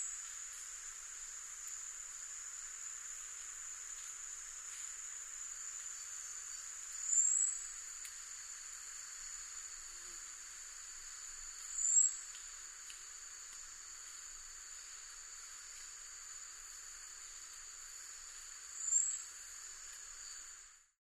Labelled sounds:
Grey Ground Thrush (Geokichla princei)
- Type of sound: call